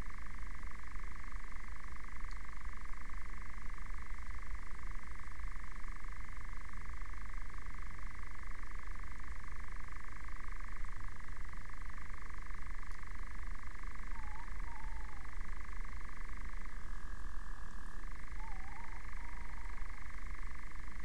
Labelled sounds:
European Nightjar (Caprimulgus europaeus)
- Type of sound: song